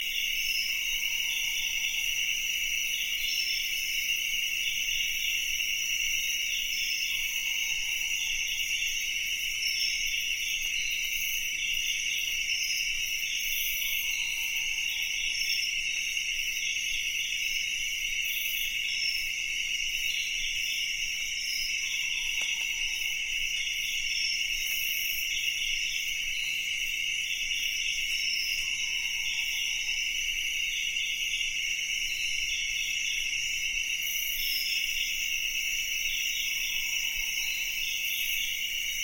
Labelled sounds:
Latham's Francolin (Peliperdix lathami)
- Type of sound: song
- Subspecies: lathami
- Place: Parc National de la Forêt de Taï, Ivory Coast
- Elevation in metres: 130
- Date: 2017-01-16 20:30
- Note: Birds duetting in the distance